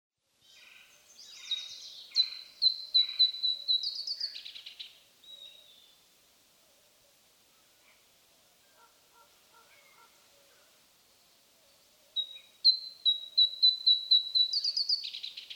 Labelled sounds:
Abert's Towhee (Melozone aberti)
- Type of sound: song
- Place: Empire Gulch, Pima County, Arizona, United States
- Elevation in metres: 1300
- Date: 2011-05-31 07:18